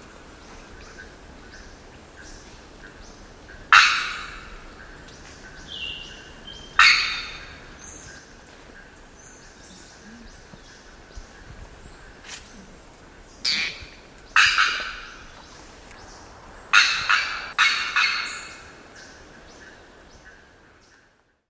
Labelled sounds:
Bearded Bellbird (Procnias averano)
- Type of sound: song